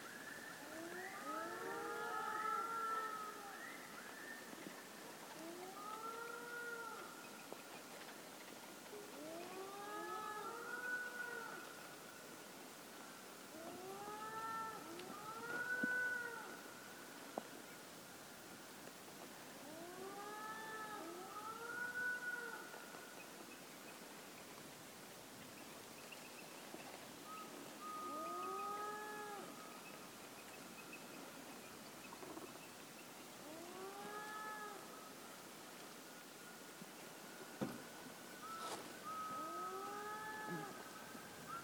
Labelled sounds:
Blyth's Tragopan (Tragopan blythii)
- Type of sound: song